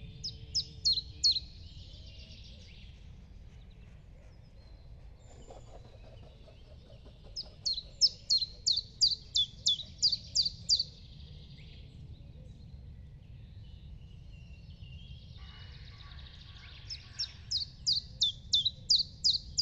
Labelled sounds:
Common Chiffchaff (Phylloscopus collybita)
- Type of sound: song